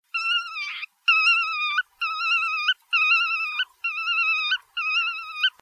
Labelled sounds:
Black-tailed Godwit (Limosa limosa)
- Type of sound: alarm call
- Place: Gmina Dąbrówka (near Kuligów), Wołomin County, Masovian Voivodeship, Poland
- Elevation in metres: 80
- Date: 2010-04-26 0:01